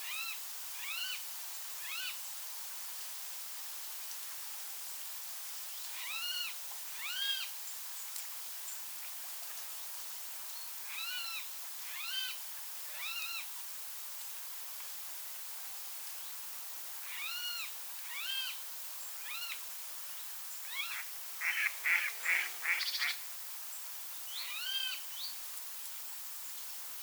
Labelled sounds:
Water Rail (Rallus aquaticus)
- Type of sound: call